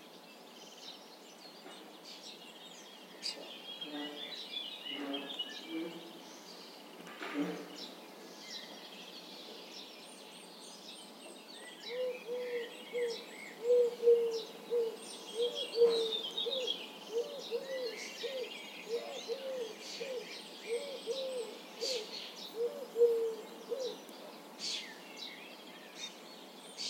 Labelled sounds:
Eurasian Collared Dove (Streptopelia decaocto)